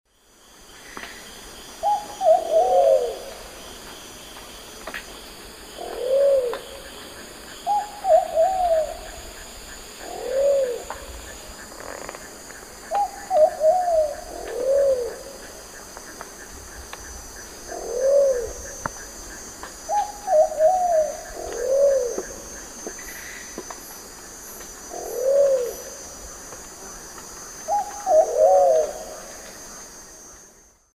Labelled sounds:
Plumbeous Pigeon (Patagioenas plumbea)
- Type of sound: call, song, (duet?)
- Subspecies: bogotensis
- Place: Orellana: Laguna Añangu ('Napo Wildlife Center'), s-bank Río Napo, Ecuador
- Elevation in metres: 240